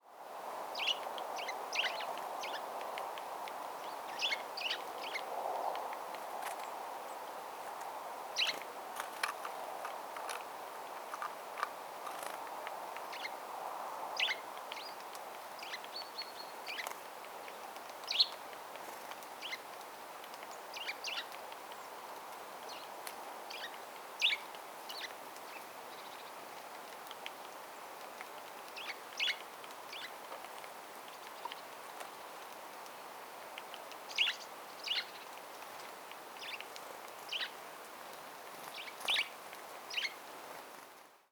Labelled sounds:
Eurasian Tree Sparrow (Passer montanus)
- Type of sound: call
- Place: Järveküla, Viljandi Parish, Viljandi maakond, Estonia
- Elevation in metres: 50
- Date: 2024-01-20 11:00
- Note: "Slivi" calls